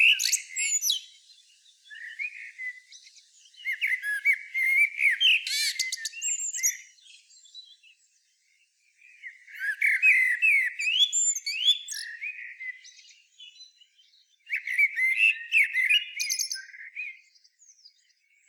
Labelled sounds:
Common Blackbird (Turdus merula)
- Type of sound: song